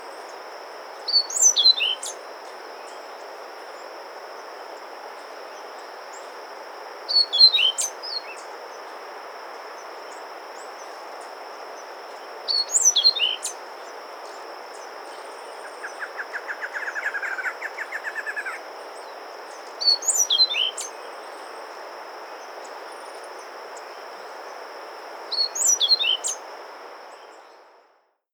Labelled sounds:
Orange-billed Nightingale-Thrush (Catharus aurantiirostris)
- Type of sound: song
- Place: Ukuku Rural Lodge, Juntas, Ibague, Tolima, Colombia @ (4.5585, -75.3275), Colombia
- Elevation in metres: 1900
- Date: 2020-02-17 16:30